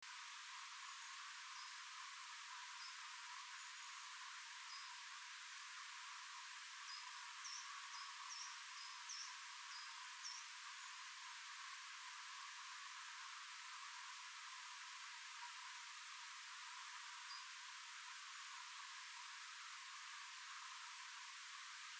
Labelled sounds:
Short-toed Treecreeper (Certhia brachydactyla)
- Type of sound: call
- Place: Bobingen / Schwettinger -in Bayern, Germany
- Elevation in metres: 516
- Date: 2018-09-06